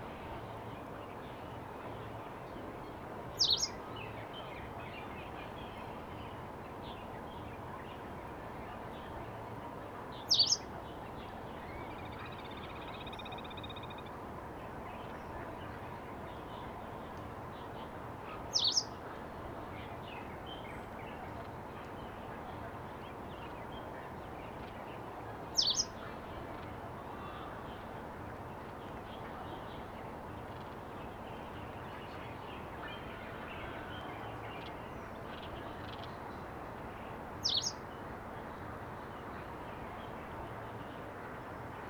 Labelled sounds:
White Wagtail (Motacilla alba)
- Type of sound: call